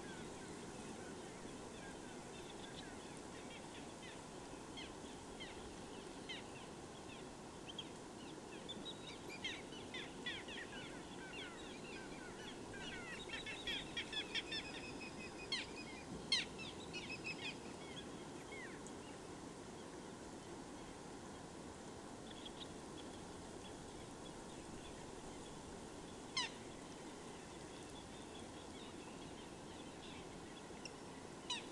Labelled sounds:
Little Gull (Hydrocoloeus minutus)